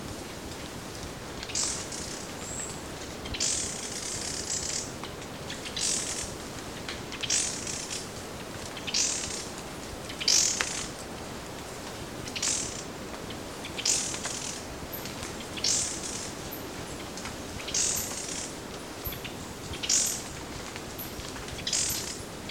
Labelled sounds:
Grey-breasted Wood Wren (Henicorhina leucophrys)
- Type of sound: call
- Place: Monteverde, Alajuela, Costa Rica
- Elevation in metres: 1200
- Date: 1991-12-25 08:00
- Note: ID certainty 100%. (Archiv. tape 21 side A track 19 seq. A)